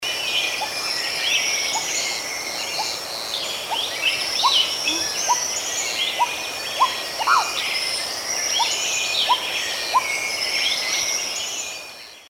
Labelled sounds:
Pauraque (Nyctidromus albicollis)
- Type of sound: flight call
- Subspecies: derbyanus
- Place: Ubatuba, SP. Corcovado, Brazil
- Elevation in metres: 40
- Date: 1996-11-17 06:00